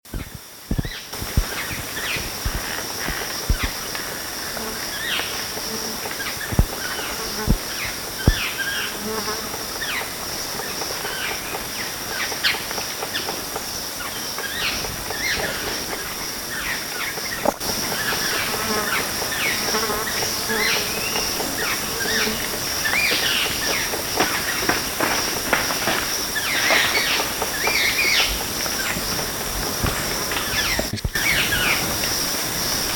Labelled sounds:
Orange-billed Babbler (Argya rufescens)
- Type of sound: call
- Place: Sinharaja Forest Reserve, Sri Lanka
- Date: 1996-07-09
- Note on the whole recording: calls of flock